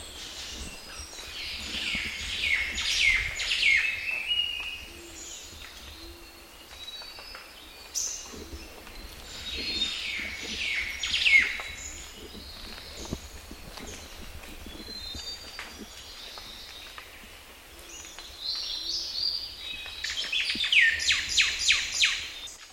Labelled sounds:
Malia (Malia grata)
- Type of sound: call
- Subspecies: stresemanni
- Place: Lore Lindu National Park, Sulawesi, Indonesia
- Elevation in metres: 1900
- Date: 2013-09-29 11:00